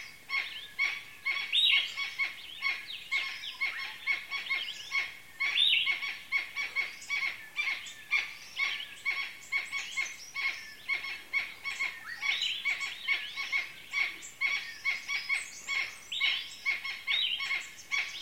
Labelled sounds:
Giant Kingfisher (Megaceryle maxima)
- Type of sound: call